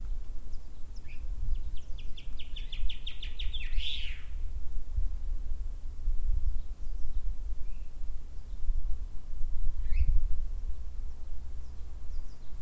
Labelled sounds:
Tenerife Blue Chaffinch (Fringilla teydea)
- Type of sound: call, song
- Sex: male
- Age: adult
- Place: Ramón Caminero recreational area (La Orotava), Tenerife, Canary Islands, Spain
- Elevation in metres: 1600
- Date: 2024-02-14 13:30
- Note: During the recording, there was some wind noise. Two adult males of Blue Chaffinch were in the area